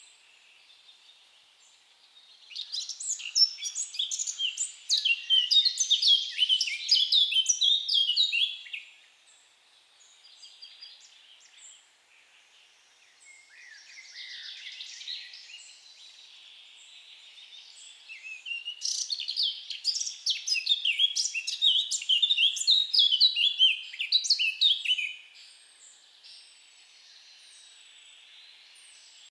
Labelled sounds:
Eurasian Blackcap (Sylvia atricapilla)
- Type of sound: song